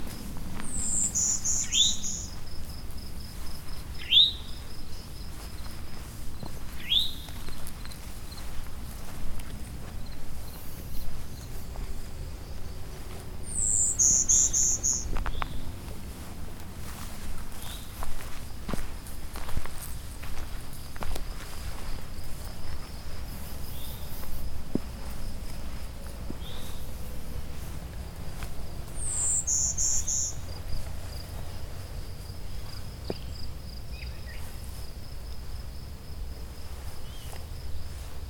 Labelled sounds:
Golden-winged Warbler (Vermivora chrysoptera)
- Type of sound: song
- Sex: male
- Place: Tuxedo (near Tuxedo Park), Orange County, New York, United States
- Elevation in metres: 260
- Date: 2021-05-21 08:30
- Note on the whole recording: Power Line